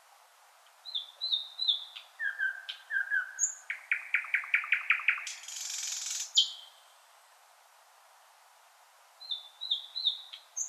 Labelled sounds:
Thrush Nightingale (Luscinia luscinia)
- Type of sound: song